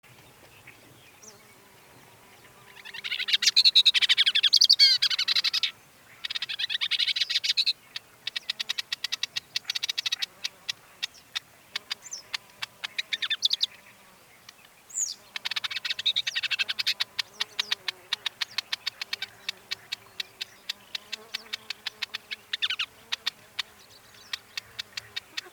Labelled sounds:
Sykes's Warbler (Iduna rama)
- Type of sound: alarm call, song
- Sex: male
- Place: Jizzakh District, Jizzakh Province, Uzbekistan
- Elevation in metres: 300
- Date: 2014-05-07 05:00